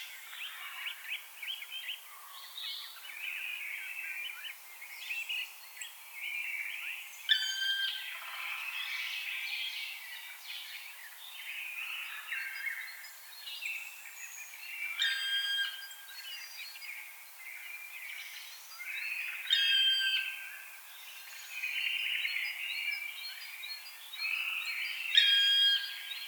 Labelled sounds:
Black Woodpecker (Dryocopus martius)